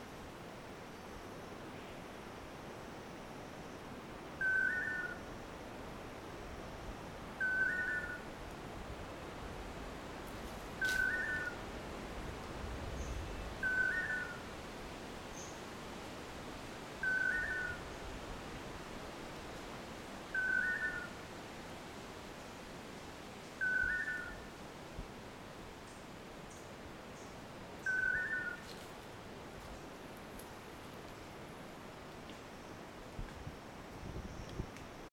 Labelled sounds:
Long-tailed Manakin (Chiroxiphia linearis)
- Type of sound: song